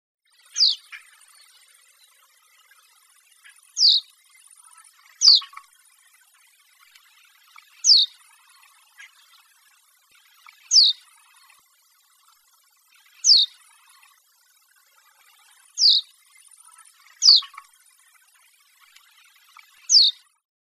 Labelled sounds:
Common House Martin (Delichon urbicum)
- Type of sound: alarm call, call
- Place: Laarne, East Flanders, Flemish Region, Belgium
- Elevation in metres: 10
- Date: 2007-07-07 10:00